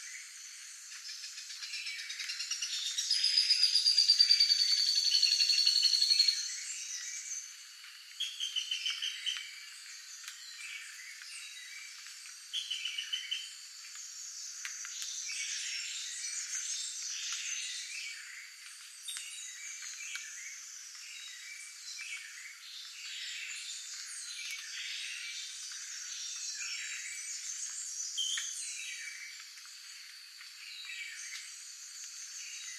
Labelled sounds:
Buff-fronted Foliage-gleaner (Dendroma rufa)
- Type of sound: song
- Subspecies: riveti
- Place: Mindo, Pichincha, Ecuador
- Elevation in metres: 1200
- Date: 2015-04-11 06:30